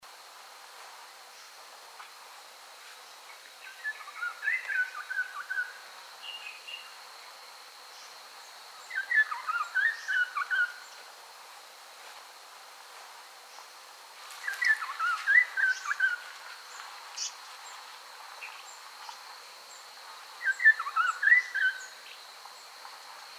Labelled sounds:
Rwenzori Hill Babbler (Sylvia atriceps)
- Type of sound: song
- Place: Ndego Gate, Bwindi Impenetrable Forest, Uganda
- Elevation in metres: 2300
- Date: 2015-02-25 13:04